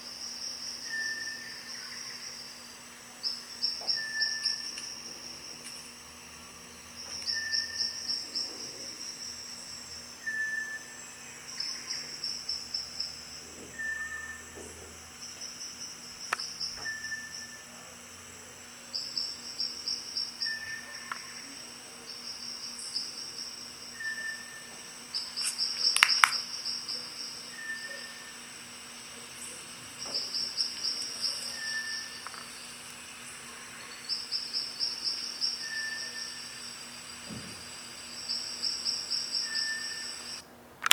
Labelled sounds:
Bartlett's Tinamou (Crypturellus bartletti)
- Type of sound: song